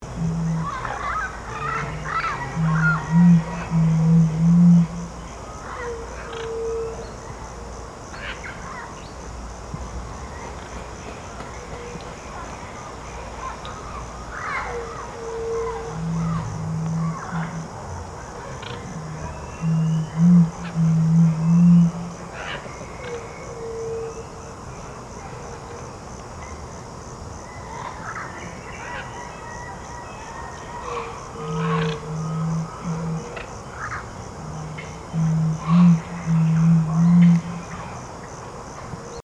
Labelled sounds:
Bare-faced Curassow (Crax fasciolata)
- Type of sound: song
- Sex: male
- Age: adult
- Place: Aymara Lodge, Poconé, Mato Grosso, Brazil
- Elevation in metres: 130
- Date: 2023-09-17 08:30
- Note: About 20m away on lodge grounds